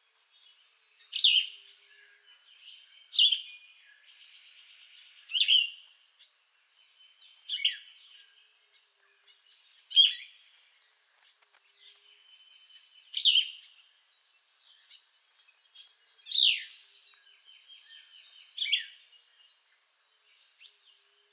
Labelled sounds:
Plumbeous Vireo (Vireo plumbeus)
- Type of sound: song